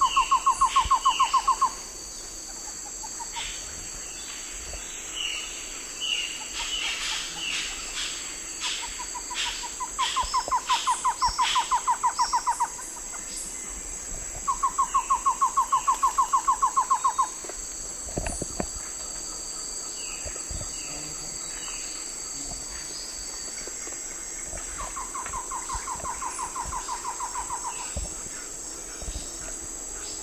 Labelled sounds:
Cocha Antshrike (Thamnophilus praecox)
- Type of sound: song